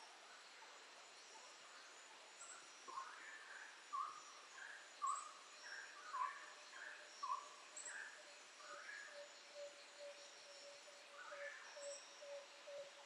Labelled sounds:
Tawny-bellied Screech Owl (Megascops watsonii)
- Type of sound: song